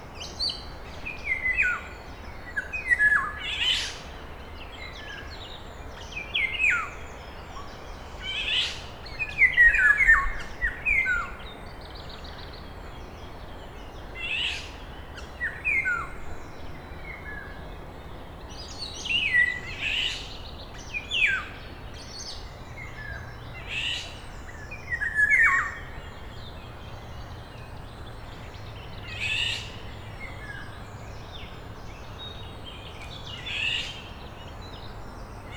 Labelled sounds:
Eurasian Golden Oriole (Oriolus oriolus)
- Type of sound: call, song
- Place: Toruń, Toruń, kujawsko-pomorskie, Poland
- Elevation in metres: 40
- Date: 2018-05-01 07:01